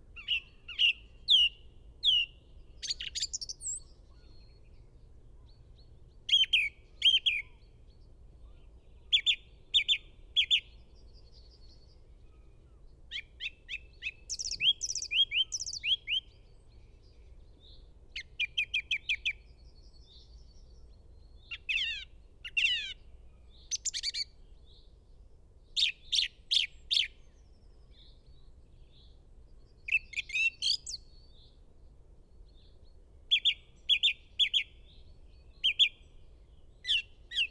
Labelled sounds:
Song Thrush (Turdus philomelos)
- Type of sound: song